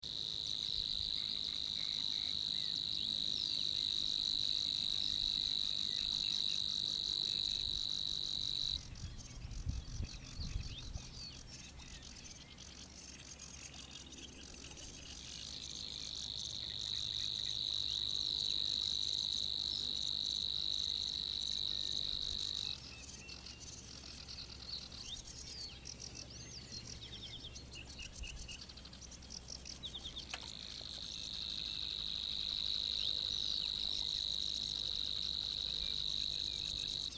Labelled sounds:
Savi's Warbler (Locustella luscinioides)
- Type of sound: song
- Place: Nereta, Neretas pagasts, Nereta Municipality, Latvia
- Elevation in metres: 80
- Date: 2016-06-30 19:24